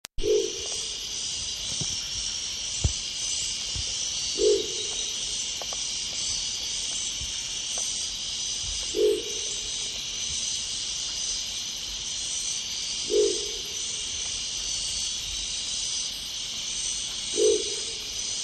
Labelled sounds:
Crested Owl (Lophostrix cristata)
- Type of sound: song
- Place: Cocha Cashu, Madre de Dios, Peru
- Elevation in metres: 250
- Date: 2003-03-28